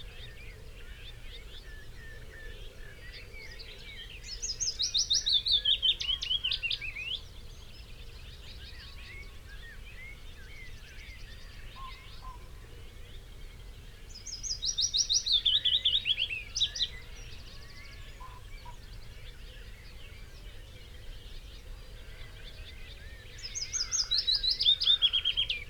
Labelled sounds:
Willow Warbler (Phylloscopus trochilus)
- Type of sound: song